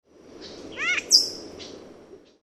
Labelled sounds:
Whistling Fruit Dove (Ptilinopus layardi)
- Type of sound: song
- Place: Vunisea - Namara Road, Kadavu, Fiji
- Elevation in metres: 100
- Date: 2012-06-28 13:06